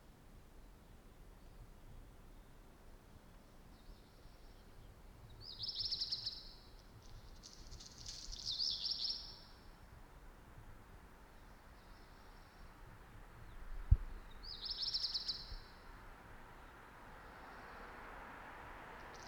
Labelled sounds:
Black Redstart (Phoenicurus ochruros)
- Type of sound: song